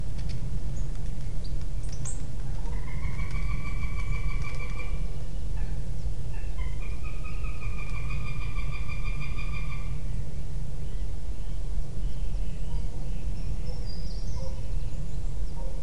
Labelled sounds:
Northern Goshawk (Accipiter gentilis)
- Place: Bixessarri, Sant Julià de Lòria, Andorra
- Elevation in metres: 1700
- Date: 2022-03-23 06:43